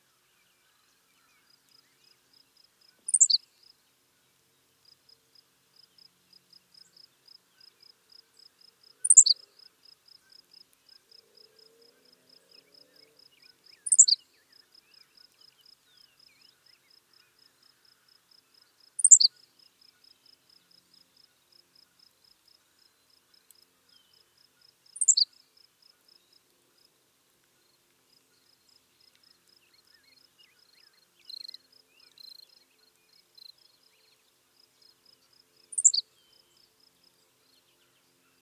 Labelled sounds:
Henslow's Sparrow (Centronyx henslowii)
- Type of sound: song